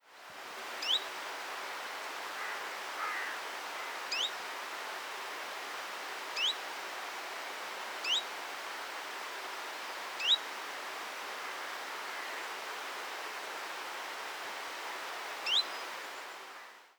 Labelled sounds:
Common Chiffchaff (Phylloscopus collybita)
- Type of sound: call
- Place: Alleuze, Cantal, Auvergne Rhône-Alpes, France
- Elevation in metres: 750
- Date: 2016-04-09 19:25